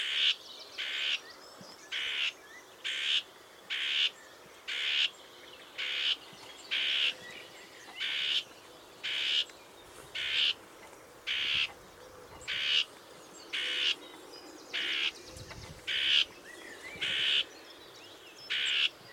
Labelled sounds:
Common Whitethroat (Curruca communis)
- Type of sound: alarm call